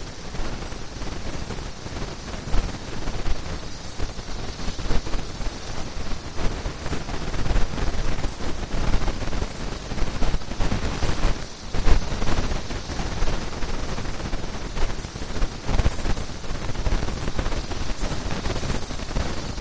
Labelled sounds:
Orange-crowned Oriole (Icterus auricapillus)
- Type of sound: call